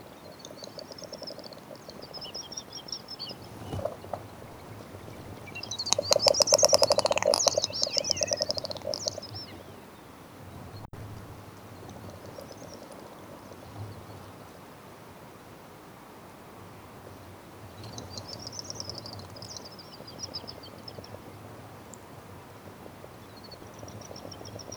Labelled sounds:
Great Snipe (Gallinago media)
- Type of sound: song